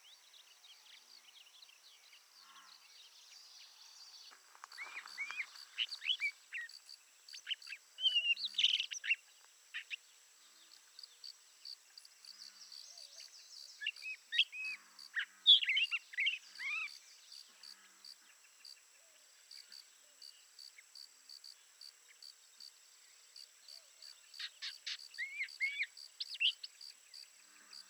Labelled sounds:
Crissal Thrasher (Toxostoma crissale)